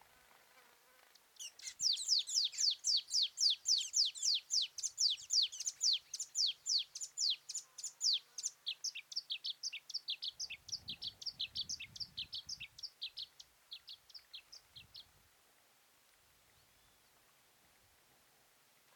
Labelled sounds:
Long-tailed Reed Finch (Donacospiza albifrons)
- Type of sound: song